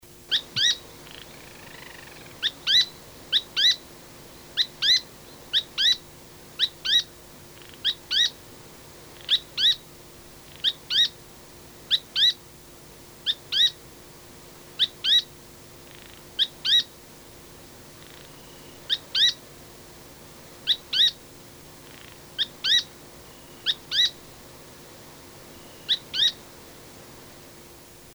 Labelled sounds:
Azara's Spinetail (Synallaxis azarae)
- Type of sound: song
- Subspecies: fruticicola
- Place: Cajamarca: 10 road km E Celendin, Peru
- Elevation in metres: 2900
- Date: 1983-09-12